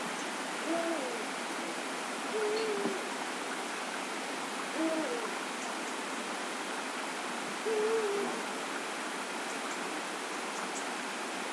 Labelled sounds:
Eurasian Eagle-Owl (Bubo bubo)
- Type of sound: song
- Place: Gruissan, Aude, Languedoc-Roussillon, France
- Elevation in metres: 40
- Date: 2014-12-16 17:30